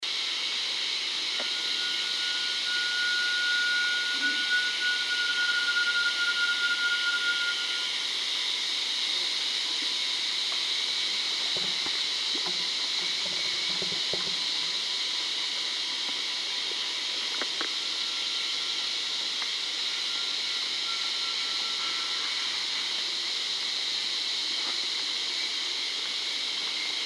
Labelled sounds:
Brazilian Tinamou (Crypturellus strigulosus)
- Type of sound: song
- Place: Cristalino Jungle Lodge, MT, Brazil
- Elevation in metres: 260
- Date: 2000-09-12 10:15